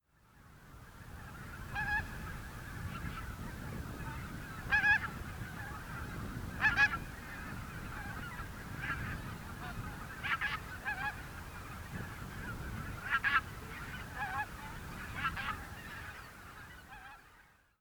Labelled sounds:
Greater White-fronted Goose (Anser albifrons)
- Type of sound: flight call
- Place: Amara, Comuna Balta Albă, Județul Buzău, Romania
- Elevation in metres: 30
- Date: 2019-11-25 15:30